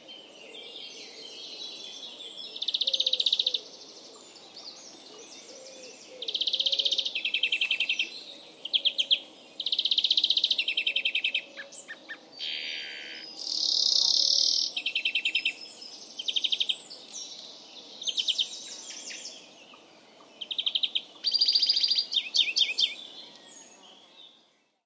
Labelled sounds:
European Greenfinch (Chloris chloris)
- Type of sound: song